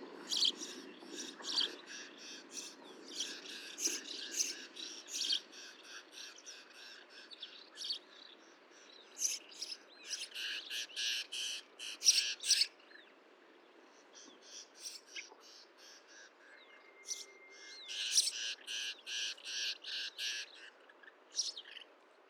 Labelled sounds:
House Sparrow (Passer domesticus)